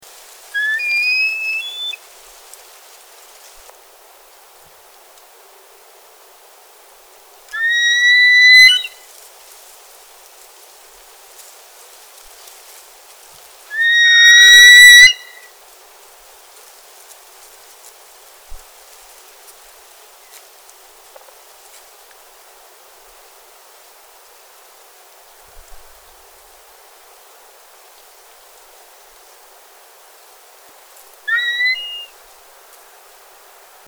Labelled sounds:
Chaco Eagle (Buteogallus coronatus)
- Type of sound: call, song
- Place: Três Lagoas, Mato Grosso do Sul, Brazil
- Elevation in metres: 320
- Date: 2012-07-02 11:30
- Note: FNJV 29397 - Casa da Floresta